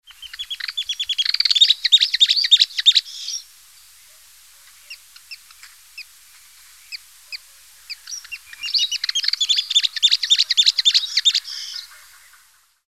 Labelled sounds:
Des Murs's Wiretail (Sylviorthorhynchus desmurii)
- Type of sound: song
- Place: PN Lago Puelo, Chubut, Argentina